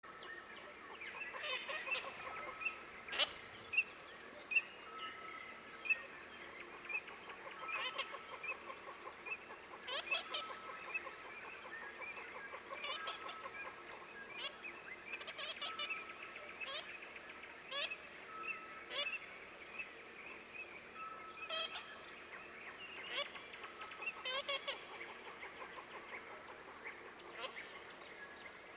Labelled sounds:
Eurasian Teal (Anas crecca)
- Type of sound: call, flight call, song
- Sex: female, male
- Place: Malyi Ermuchash, Kilemarskiy Rayon, Mari El Republic, Russian Federation
- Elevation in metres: 90
- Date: 2023-05-20 23:00